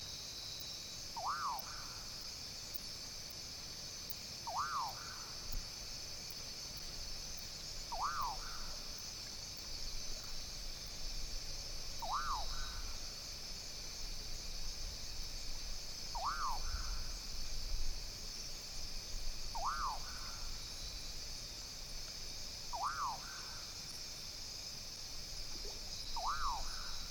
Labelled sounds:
Pauraque (Nyctidromus albicollis)